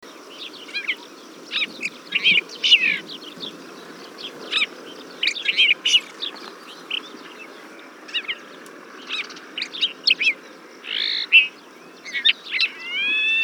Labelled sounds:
Desert Finch (Rhodospiza obsoleta)
- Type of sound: song
- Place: Akçakent, Nizip, Gaziantep, Turkey
- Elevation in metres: 500
- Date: 2000-05-06